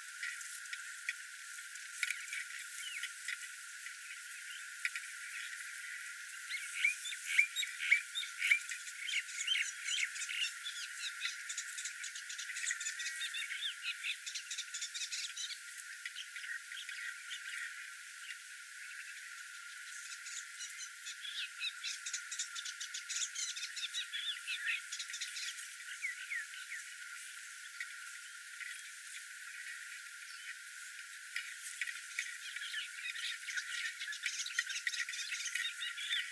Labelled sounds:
Eastern Olivaceous Warbler (Iduna pallida)
- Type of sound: song